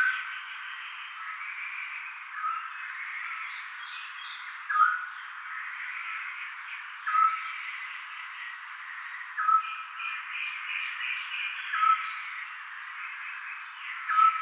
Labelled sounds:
Eurasian Scops Owl (Otus scops)
- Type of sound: song